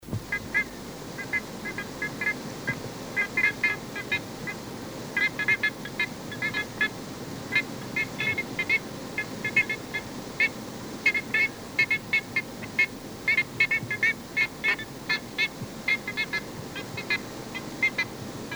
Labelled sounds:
Black-faced Ibis (Theristicus melanopis)
- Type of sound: flight call
- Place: Santa Cruz: Laguna de los Escarchados, Argentina
- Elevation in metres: 740
- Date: 1984-02-05